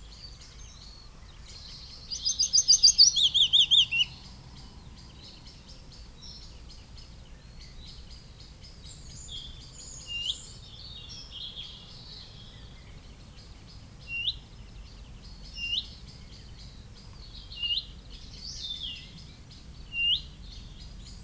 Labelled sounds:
Willow Warbler (Phylloscopus trochilus)